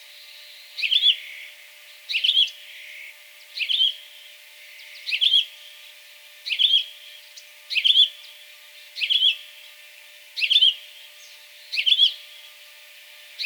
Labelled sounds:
Cassin's Finch (Haemorhous cassinii)
- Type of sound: call